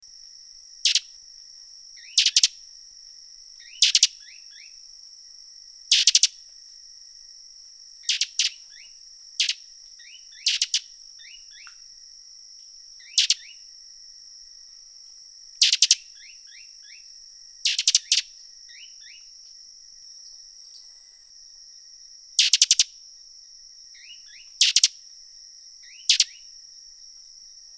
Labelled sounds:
Fulvous-crested Tanager (Tachyphonus surinamus)
- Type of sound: call
- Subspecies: brevipes
- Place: Mitu, Vaupes, Colombia
- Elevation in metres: 190
- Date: 2011-06-13 10:30
- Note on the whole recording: natural vocalization; two call types from a male perched at mid height and appearing alarmed by something